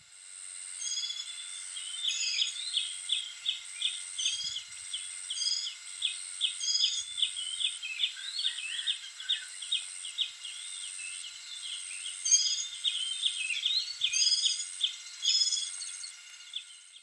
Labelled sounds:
Swinhoe's White-eye (Zosterops simplex)
- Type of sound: call
- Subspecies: simplex
- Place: Tad Fane, Paksong KM38, Champasak, Laos
- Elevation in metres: 950
- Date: 2021-03-19 07:30